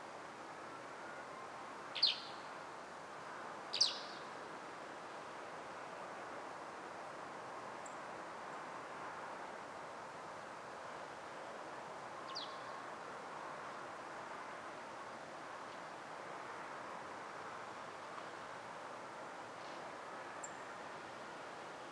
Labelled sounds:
Eurasian Skylark (Alauda arvensis)
- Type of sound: nocturnal flight call
- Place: Premià de Mar, Spain
- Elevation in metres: 0
- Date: 2023-10-22 02:30